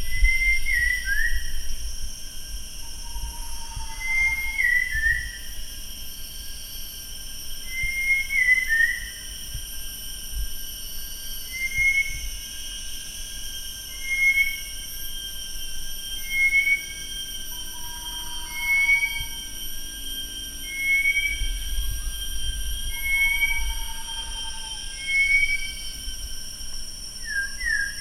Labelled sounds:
Rufous-tailed Shama (Copsychus pyrropygus)
- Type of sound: song